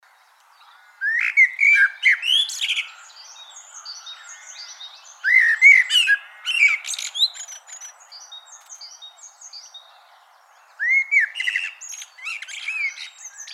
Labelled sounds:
Common Blackbird (Turdus merula)
- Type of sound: song
- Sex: male
- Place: Barcombe Cross, East Sussex, England, UK, United Kingdom
- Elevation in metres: 20
- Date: 2021-04-12 06:57